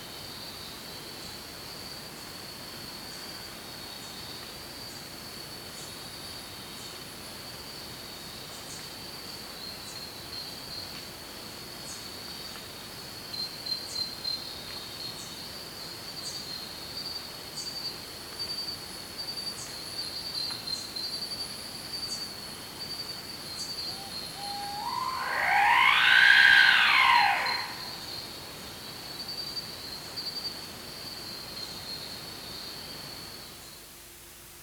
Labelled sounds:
Wattled Guan (Aburria aburri)
- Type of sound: song